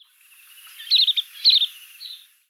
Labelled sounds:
Orange River White-eye (Zosterops pallidus)
- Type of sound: call
- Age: adult
- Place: City of Matlosana, Southern DC, North West, South Africa
- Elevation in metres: 1400
- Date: 2019-11-18 05:00
- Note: Short call from entrance to to reserve. Thick bush